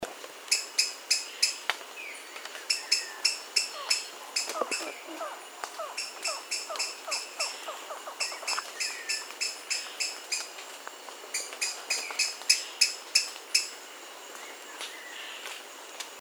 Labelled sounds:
Helmeted Pygmy Tyrant (Lophotriccus galeatus)
- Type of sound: song
- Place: Voltzberg, Raleighvallen National Park, Suriname
- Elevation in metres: 170
- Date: 2011-03-09 09:45
- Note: Natural song of unseen bird in vine tangles at edge of treefall gap